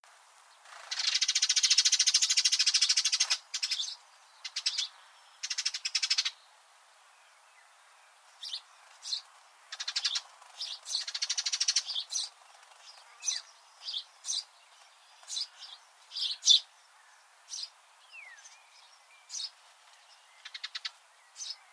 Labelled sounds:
Eurasian Tree Sparrow (Passer montanus)
- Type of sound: call
- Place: Ried bei Kerzers, See, Fribourg, Switzerland
- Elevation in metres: 440
- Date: 2017-07-09 12:30